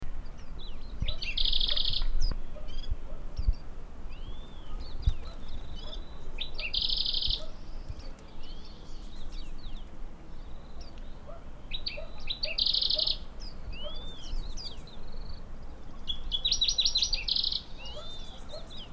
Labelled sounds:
Grey-crowned Warbler (Phylloscopus tephrocephalus)
- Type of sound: song
- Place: Hills west of Shuhe, near Lijiang, Yunnan (2580m), China
- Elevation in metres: 2600
- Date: 2012-06-09 06:30
- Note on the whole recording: This bird may have been the same individual as XC111199 since it was recorded in a very similar spot a day later. However, there were several in this area